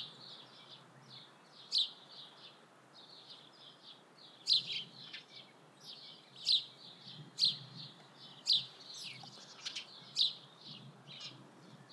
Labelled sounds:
House Sparrow (Passer domesticus)
- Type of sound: call